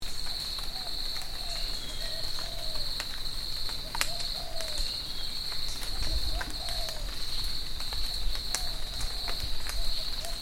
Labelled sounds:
Puff-throated Babbler (Pellorneum ruficeps)
- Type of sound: song
- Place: Small forest fragment near to the camp of Laos university, tropical forestry excursion 2018 Vientiane Prefecture, Laos
- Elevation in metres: 220
- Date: 2018-11-05 07:30
- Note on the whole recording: Same pair as XC464792